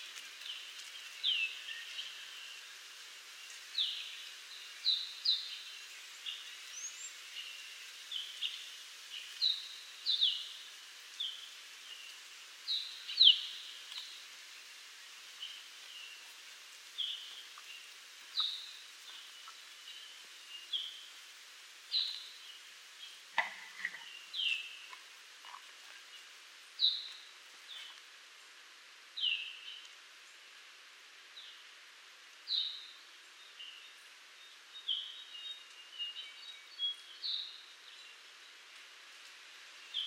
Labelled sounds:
Elegant Euphonia (Chlorophonia elegantissima)
- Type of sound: call